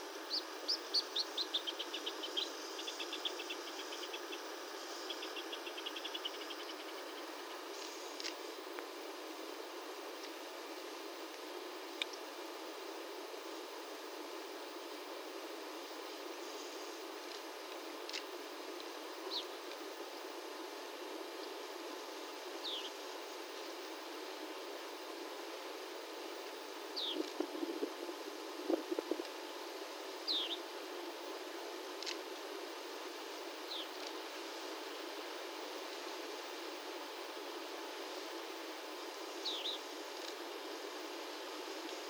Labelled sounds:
Grey-crowned Yellowthroat (Geothlypis poliocephala)
- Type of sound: call, song
- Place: Sabal Palm Sanctuary, Brownsville, Texas, United States
- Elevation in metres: 10
- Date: 1988-02-15
- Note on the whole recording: A vagrant male discovered the day of this recording. Giving the 'alternate song' and typical calls